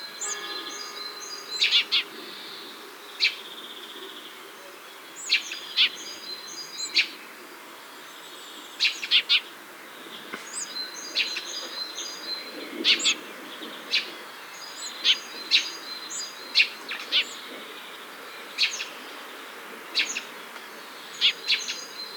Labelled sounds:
Hawfinch (Coccothraustes coccothraustes)